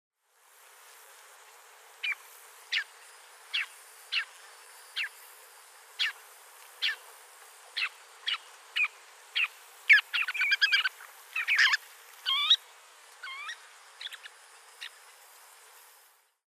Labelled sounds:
Stilt Sandpiper (Calidris himantopus)
- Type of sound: flight call
- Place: Biolab Road, Canaveral National Seashore, Brevard County, Florida, United States
- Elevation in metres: 0
- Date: 2013-07-25 12:32
- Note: bird in flight along shore